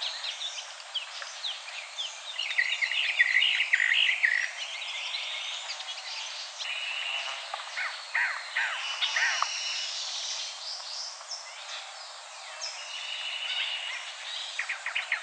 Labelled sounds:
Brown-crowned Tchagra (Tchagra australis)
- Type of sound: song